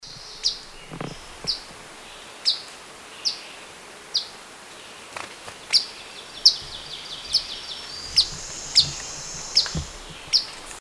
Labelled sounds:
Swainson's Warbler (Limnothlypis swainsonii)
- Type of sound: call
- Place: Schoolhouse Gap Trail, Great Smoky Mountains National Park, Tennessee, United States
- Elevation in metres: 500
- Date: 2012-05-23
- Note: Third male on territory about 500 meters from the trail head in a deep ravine with thick Rhododendron cover. I'd not found a bird on this territory in previous years, after playback of song came in very skulking and low unlike the previous birds that come straight in and start singing, seemed very cautious, possibly a young bird on a new territory. Normal call notes and some wing fluttering as it moved from bush to bush